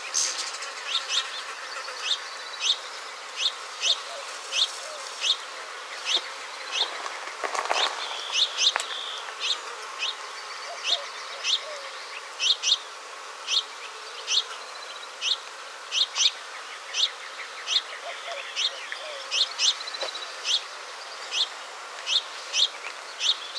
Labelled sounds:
House Finch (Haemorhous mexicanus)
- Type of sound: song